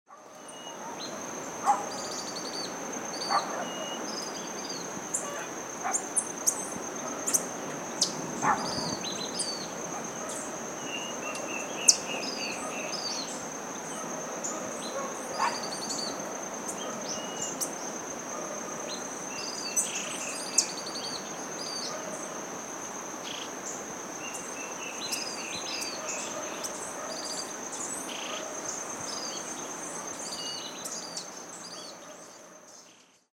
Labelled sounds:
Lemon-browed Flycatcher (Conopias cinchoneti)
- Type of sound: song
- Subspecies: cinchoneti
- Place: ACM Riberas del Zamora, Limón Indanza, Morona Santiago, Ecuador
- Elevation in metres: 650
- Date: 2014-04-12 17:30